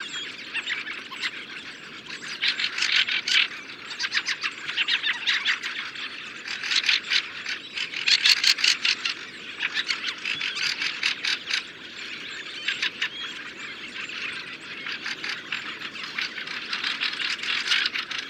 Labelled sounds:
Fieldfare (Turdus pilaris)
- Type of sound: call, subsong
- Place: Wallington Hall, Northumberland, United Kingdom
- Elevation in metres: 160
- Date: 1997-03-30 08:00
- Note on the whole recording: flock roosting on migration; unprocessed (wind in trees)